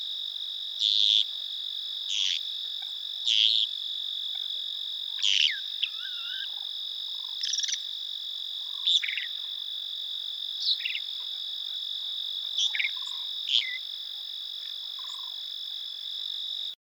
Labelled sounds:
Loggerhead Shrike (Lanius ludovicianus)